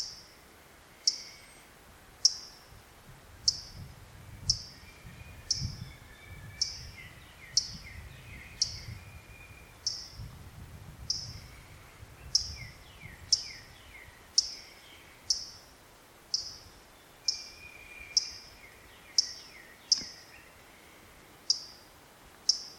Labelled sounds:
Louisiana Waterthrush (Parkesia motacilla)
- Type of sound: alarm call